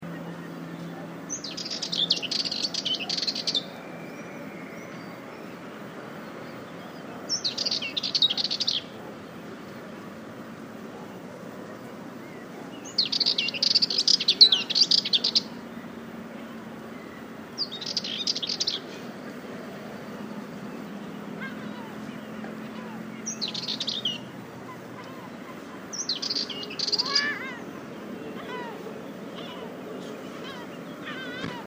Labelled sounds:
Sardinian Warbler (Curruca melanocephala)
- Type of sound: song
- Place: Genoa (near Genova), Metropolitan City of Genoa, Liguria, Italy
- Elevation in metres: 300
- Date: 2023-06-11 10:30